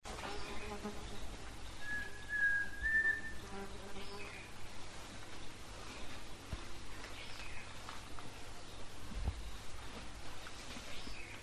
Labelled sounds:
Rusty-tinged Antpitta (Grallaria przewalskii)
- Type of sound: song
- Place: Abra Patricia, Amazonas, Peru
- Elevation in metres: 2350
- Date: 2004-12-12 08:00